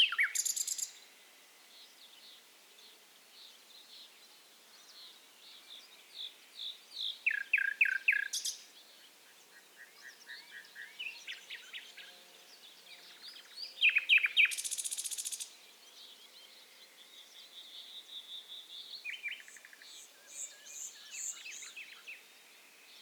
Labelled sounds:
Common Nightingale (Luscinia megarhynchos)
- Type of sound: song